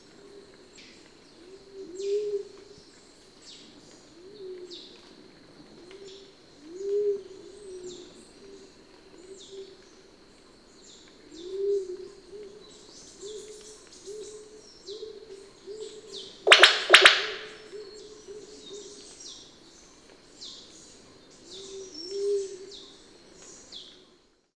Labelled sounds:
Black Sicklebill (Epimachus fastosus)